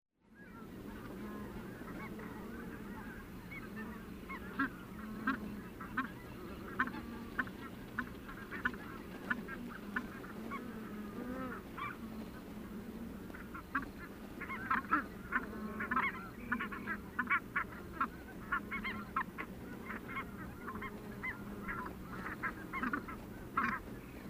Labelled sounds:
Ross's Goose (Anser rossii)
- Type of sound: call, flight call
- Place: Vendel Road, Salton Sea NWR, Brawley, Imperial County, California, United States
- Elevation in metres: -70
- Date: 2018-01-29 14:05
- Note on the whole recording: 50 close in field, 200 more far, high-pitched calls (and some other calls) in flight